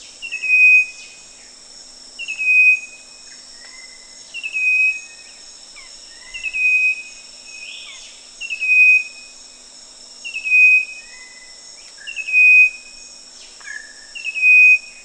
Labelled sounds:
Striped Wren-Babbler (Kenopia striata)
- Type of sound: song